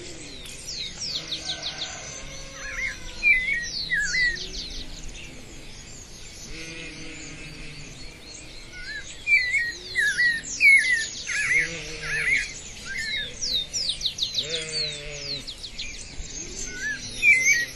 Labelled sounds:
White-necked Thrush (Turdus albicollis)
- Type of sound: song